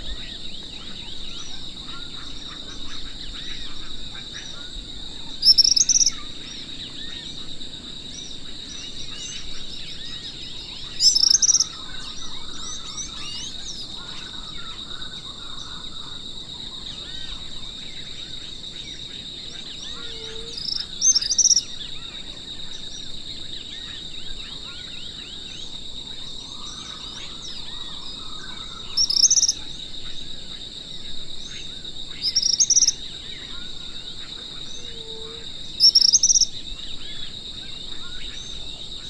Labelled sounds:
Tropical Kingbird (Tyrannus melancholicus)
- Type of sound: call